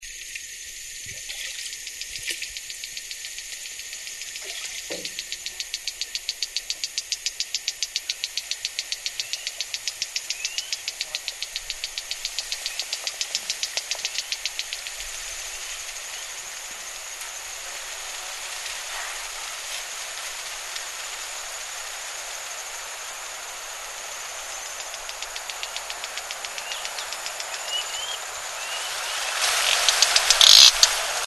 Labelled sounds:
Wren-like Rushbird (Phleocryptes melanops)
- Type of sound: song
- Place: E side of mangroves Baía de Guaratuba, Paraná, Brazil
- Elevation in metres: 0
- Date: 1998-12-12 11:59